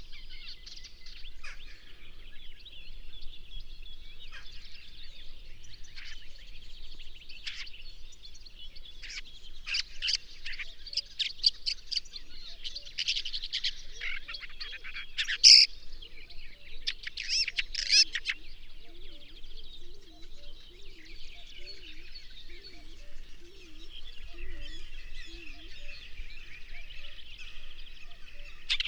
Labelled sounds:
Woodchat Shrike (Lanius senator)
- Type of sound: song